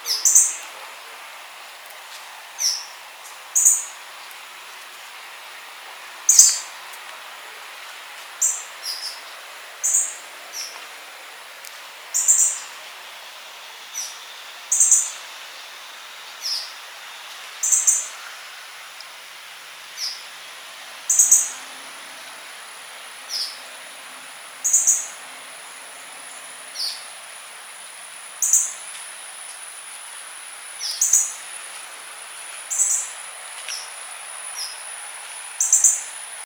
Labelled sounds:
Bronzed Cowbird (Molothrus aeneus)
- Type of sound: begging call